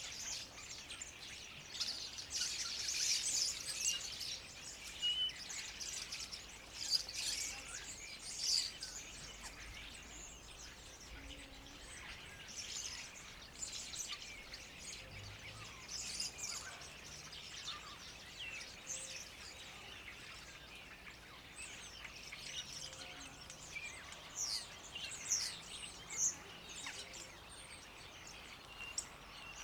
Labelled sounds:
Common Starling (Sturnus vulgaris)
- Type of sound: call